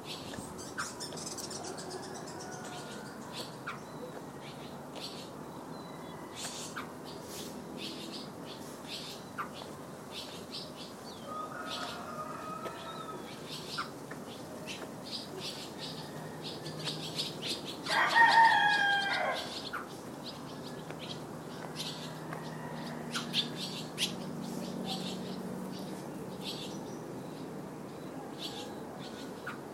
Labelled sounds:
Red Junglefowl (Gallus gallus)
- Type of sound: song